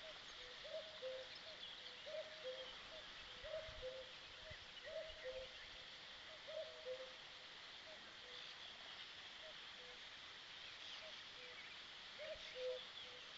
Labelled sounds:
Common Cuckoo (Cuculus canorus)
- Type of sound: song